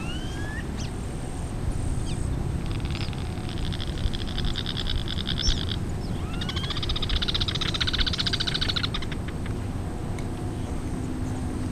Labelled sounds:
White-bellied Spinetail (Mazaria propinqua)
- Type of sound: call
- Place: Manacapuru, Amazonas, Brazil
- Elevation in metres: 10
- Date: 2016-10-22 16:00